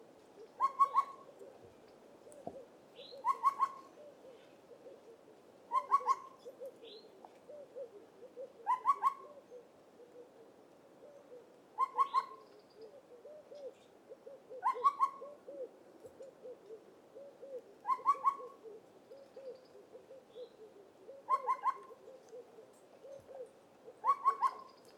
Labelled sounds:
Southern Boubou (Laniarius ferrugineus)
- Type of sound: song
- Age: adult
- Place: Makana Local Municipality (near Makhanda), Western District, Eastern Cape, South Africa
- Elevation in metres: 440
- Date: 2021-07-16 11:00
- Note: Boubou heard calling from thick bushes beside a stream in mid winter